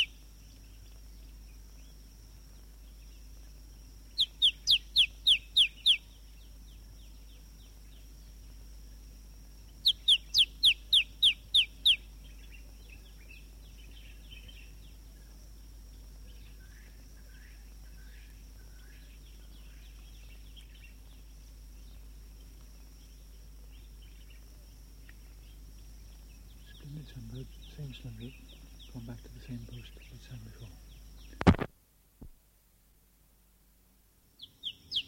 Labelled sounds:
Splendid Sunbird (Cinnyris coccinigastrus)
- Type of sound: song